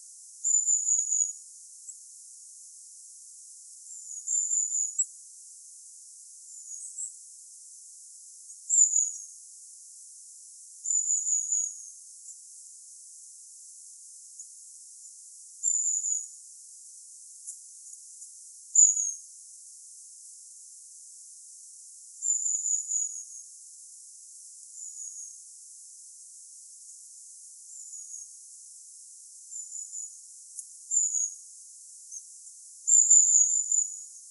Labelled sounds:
Long-tailed Tit (Aegithalos caudatus)
- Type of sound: call